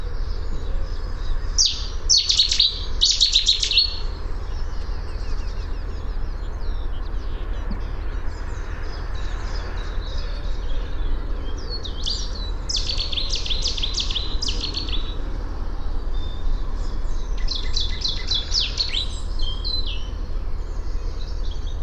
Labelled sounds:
Cetti's Warbler (Cettia cetti)
- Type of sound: song
- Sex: male
- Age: adult
- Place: Oldington, Kidderminster, Worcestershire, England, United Kingdom
- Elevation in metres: 40
- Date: 2023-03-21 07:00